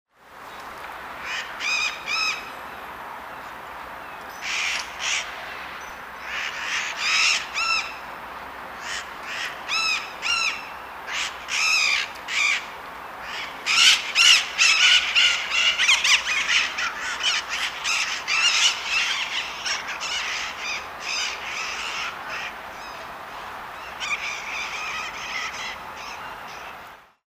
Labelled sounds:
Blue-crowned Parakeet (Thectocercus acuticaudatus)
- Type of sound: call
- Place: Melbourne, Brevard County, Florida, United States
- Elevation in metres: 10
- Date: 2018-03-03 08:34
- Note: eleven in oak tree, a couple Red-shouldered Hawks are scaring them